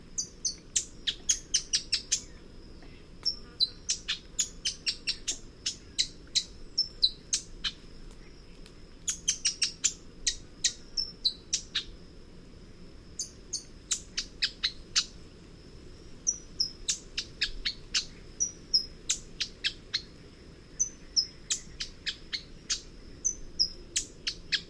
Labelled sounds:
Moheli Brush Warbler (Nesillas mariae)
- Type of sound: call
- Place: Miringoni, Fomboni, Mwali, Comoros
- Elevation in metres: 220
- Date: 2017-10-13 10:00